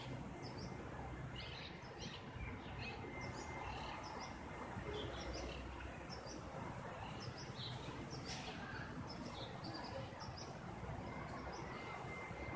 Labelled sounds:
Hume's Leaf Warbler (Phylloscopus humei)
- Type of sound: song
- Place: Pg de Montjuïc - Nou de La Rambla (near Barcelona), Barcelona, Cataluña, Spain
- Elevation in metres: 30
- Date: 2017-03-02 15:00